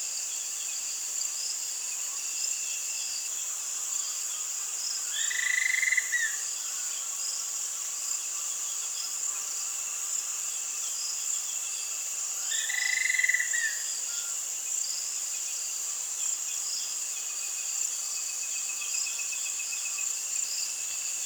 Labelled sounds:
Spotted Honeyguide (Indicator maculatus)
- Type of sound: song